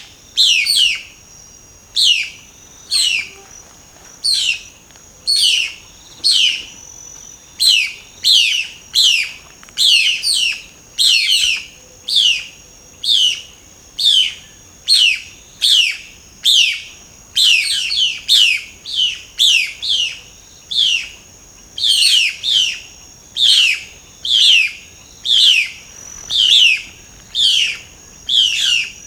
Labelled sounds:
Violaceous Jay (Cyanocorax violaceus)
- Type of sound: call